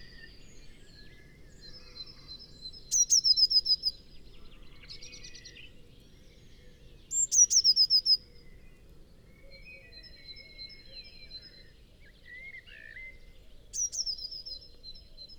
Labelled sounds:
Eurasian Blue Tit (Cyanistes caeruleus)
- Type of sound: song